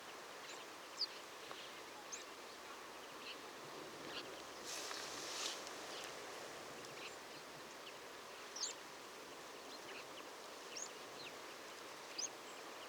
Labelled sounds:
Lapland Longspur (Calcarius lapponicus)
- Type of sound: flight call
- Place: Héliport CROSS Gris Nez (near Audinghen), Pas-de-Calais, Hauts-de-France, France
- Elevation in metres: 50
- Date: 2020-10-03 11:00